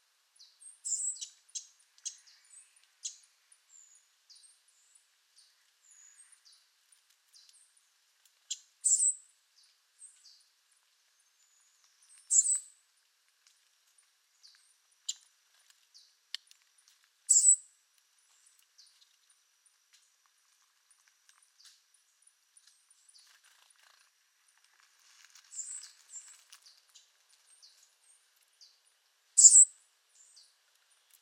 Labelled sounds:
Golden-browed Warbler (Basileuterus belli)
- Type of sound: call